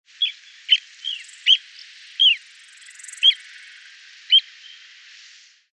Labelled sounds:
Little Ringed Plover (Charadrius dubius)
- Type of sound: call, flight call
- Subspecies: curonicus
- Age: juvenile
- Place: Gmina Baranów (near Baranów), powiat grodziski, Mazowieckie, Poland
- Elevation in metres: 90
- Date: 2021-08-05 16:00
- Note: Two young birds